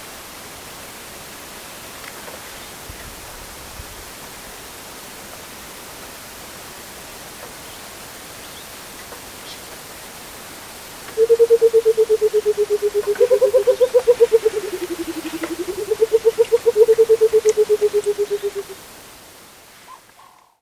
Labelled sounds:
Burchell's Coucal (Centropus burchellii)
- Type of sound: song